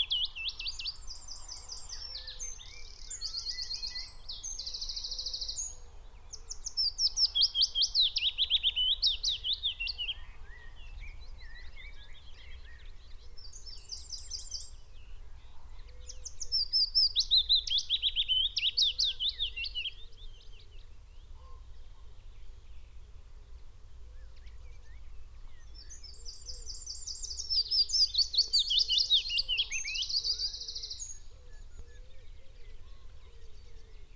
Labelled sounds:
Willow Warbler (Phylloscopus trochilus)
- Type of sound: song